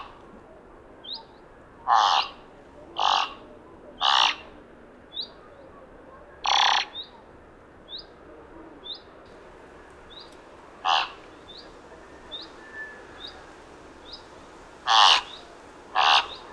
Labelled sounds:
Thick-billed Raven (Corvus crassirostris)
- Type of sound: call